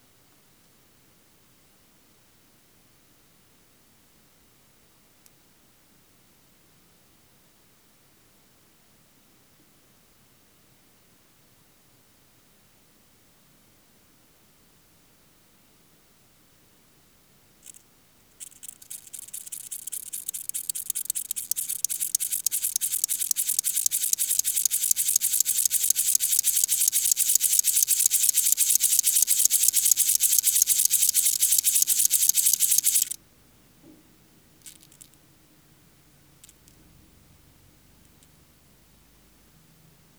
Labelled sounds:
Chorthippus apricarius
- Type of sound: calling song